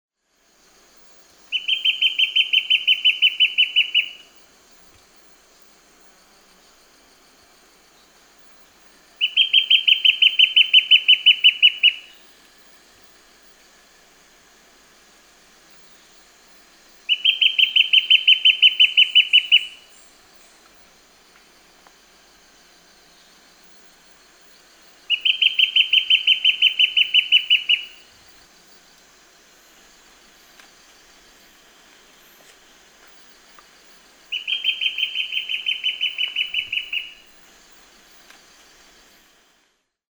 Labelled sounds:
Western Fire-eye (Pyriglena maura)
- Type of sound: song
- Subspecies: castanoptera
- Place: Wildsumaco, 5km NW Guagua Sumaco, Napo, Ecuador
- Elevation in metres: 1450
- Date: 2011-01-28 16:20